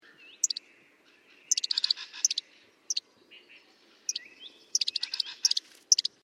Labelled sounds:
Yellowhammer (Emberiza citrinella)
- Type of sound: call
- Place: Bialowieza, Poland
- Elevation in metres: 160
- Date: 2012-05-16